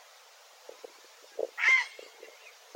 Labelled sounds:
Grey Heron (Ardea cinerea)
- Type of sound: flight call
- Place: Donja Bebrina, Općina Klakar, Brodsko-posavska županija, Croatia
- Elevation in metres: 80
- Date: 2021-08-02 06:00